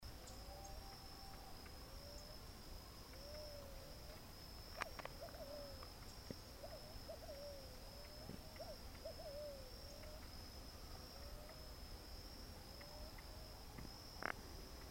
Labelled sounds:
Red-billed Pigeon (Patagioenas flavirostris)
- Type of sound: call, song
- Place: El Tizatillo, near Tegucigalpa, Honduras
- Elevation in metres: 1300
- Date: 2015-10-31 16:30